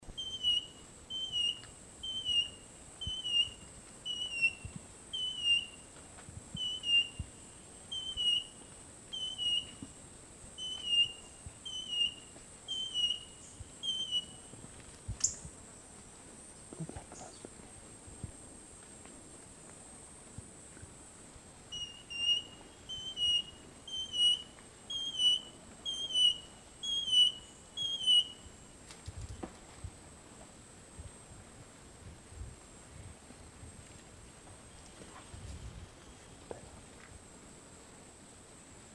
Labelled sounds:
Speckled Mourner (Laniocera rufescens)
- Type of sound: song
- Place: Ecuador 17km NW Pedro Vicente Maldonado, Pichincha, Ecuador
- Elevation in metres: 370
- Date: 1997-07-12 14:45